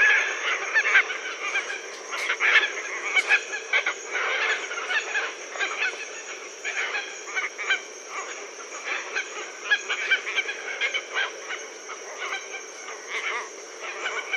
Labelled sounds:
Red-tailed Tropicbird (Phaethon rubricauda)
- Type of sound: call